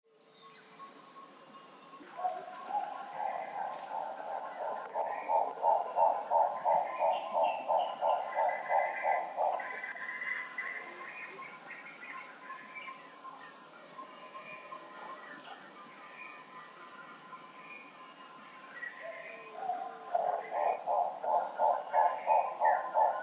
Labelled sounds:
Black-billed Turaco (Tauraco schuettii)
- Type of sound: song
- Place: Buhoma, Bwindi Impenetrable Forest, Uganda
- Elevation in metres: 1500
- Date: 2015-03-01 09:59
- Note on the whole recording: Two individuals vocalizing. Habitat: primary evergreen forest